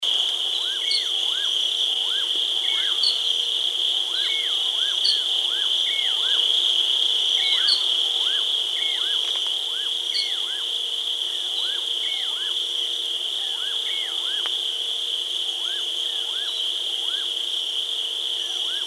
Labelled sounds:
Anthony's Nightjar (Nyctidromus anthonyi)
- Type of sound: call, song
- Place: Las Juntas, Cajamarca, Peru
- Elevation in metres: 420
- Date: 2002-09-01 06:00